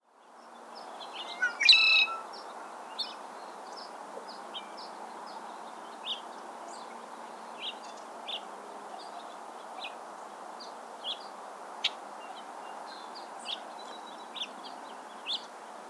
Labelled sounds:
Red-winged Blackbird (Agelaius phoeniceus)
- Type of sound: call, song
- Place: Laguna Lake, San Luis Obispo County, California, United States
- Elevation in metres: 40
- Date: 2016-02-08 17:00
- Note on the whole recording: Seen in the top of a 40 foot tree next to lake